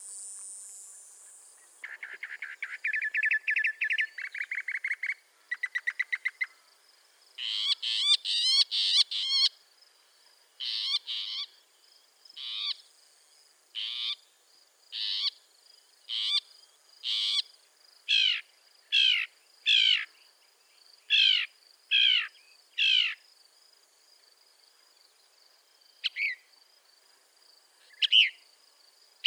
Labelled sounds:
Northern Mockingbird (Mimus polyglottos)
- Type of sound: song